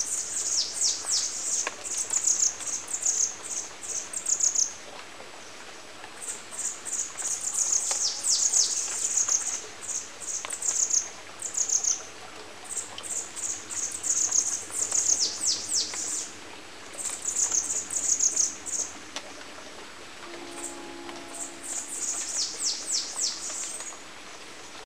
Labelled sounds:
Sapphire-spangled Emerald (Chionomesa lactea)
- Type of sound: song